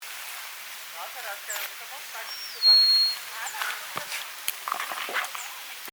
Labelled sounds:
Grey-winged Cotinga (Lipaugus conditus)
- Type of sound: song
- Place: Pico Caledônia, RJ, Brazil
- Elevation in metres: 1900
- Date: 2017-09-07 12:30